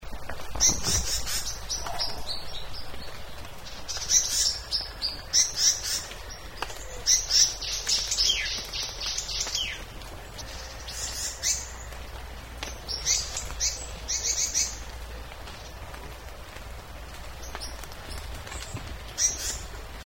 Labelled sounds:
Blue-mantled Crested Flycatcher (Trochocercus cyanomelas)
- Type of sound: call
- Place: Franklin Park, South Africa
- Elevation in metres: 520
- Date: 2011-02-24 06:20